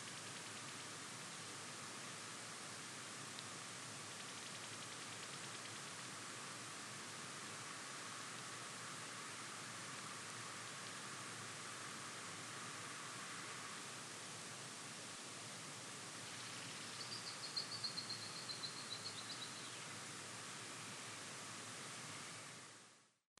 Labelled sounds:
Hazel Grouse (Tetrastes bonasia)